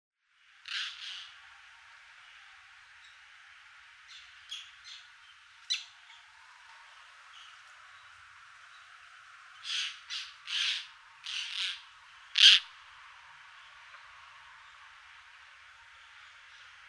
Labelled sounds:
Roseate Tern (Sterna dougallii)
- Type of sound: flight call
- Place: Marathon, Monroe, Florida, United States
- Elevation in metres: 0
- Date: 2013-07-04 09:10
- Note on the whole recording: about a dozen birds flew above building where I assume they're nesting, perhaps disturbed by a Frigatebird